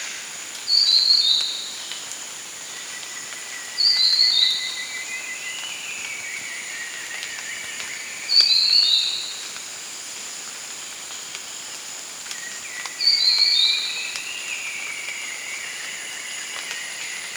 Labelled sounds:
Grey-headed Canary-flycatcher (Culicicapa ceylonensis)
- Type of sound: song
- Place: Sepilok Forest Reserve, Malaysia
- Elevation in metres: 60
- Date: 1982-12-04 08:00